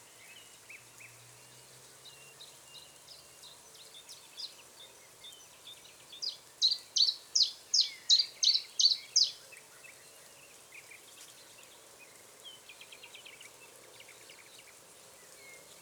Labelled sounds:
Common Chiffchaff (Phylloscopus collybita)
- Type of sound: song